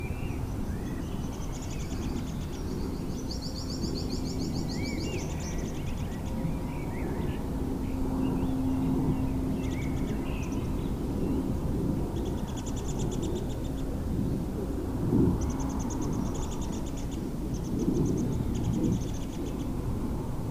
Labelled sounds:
Common Blackbird (Turdus merula)
- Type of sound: alarm call
- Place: Hoog Soeren, Apeldoorn, Gelderland, Netherlands
- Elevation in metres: 60
- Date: 2021-04-27 21:21